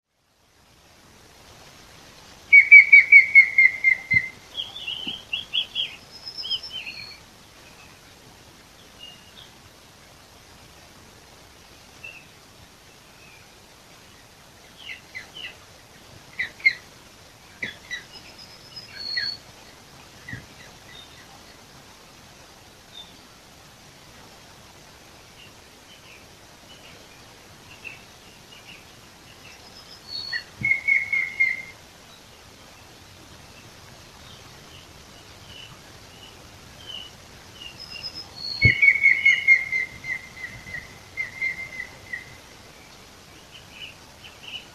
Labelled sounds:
Grey-headed Woodpecker (Picus canus)
- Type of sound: flight call, song
- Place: Galata, Dyulevo, Pazardzhik Province, Bulgaria
- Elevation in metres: 500
- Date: 2016-03-05 17:41